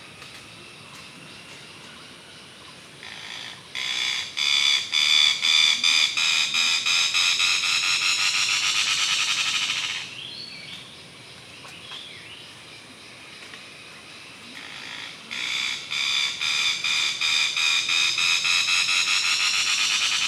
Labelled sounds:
Fire-tufted Barbet (Psilopogon pyrolophus)
- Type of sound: song